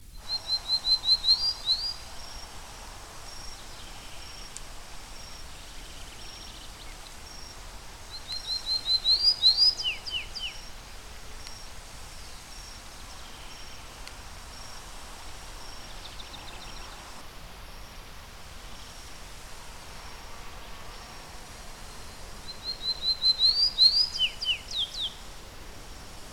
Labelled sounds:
Morelet's Seedeater (Sporophila morelleti)